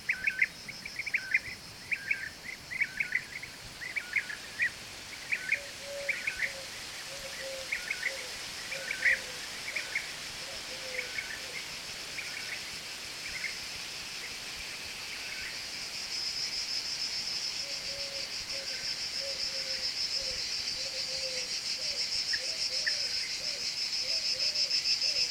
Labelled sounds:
European Bee-eater (Merops apiaster)
- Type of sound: call